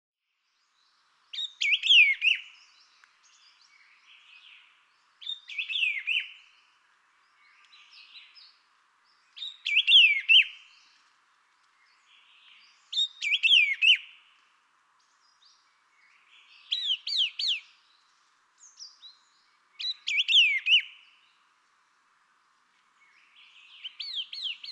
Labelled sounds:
Brown-cheeked Laughingthrush (Trochalopteron henrici)
- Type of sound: song
- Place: Summer Palace park, Lhasa, China
- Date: 2019-07-23 10:15